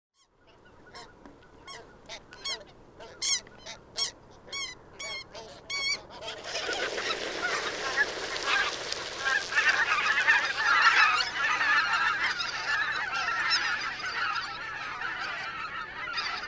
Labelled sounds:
Greater White-fronted Goose (Anser albifrons)
- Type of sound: call
- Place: Uitkerkse polders, West-Vlaanderen, Belgium
- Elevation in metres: 0
- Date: 2021-01-09 10:00
- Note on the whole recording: Group taking off and circling around